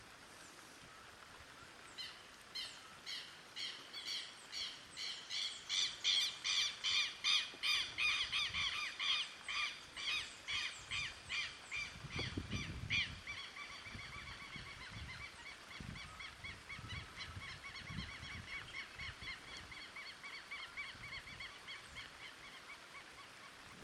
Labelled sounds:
Southern Lapwing (Vanellus chilensis)
- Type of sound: flight call, song
- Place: Fazenda São Miguel, Itajá, Goiás, Brazil
- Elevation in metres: 550
- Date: 2024-01-20 18:00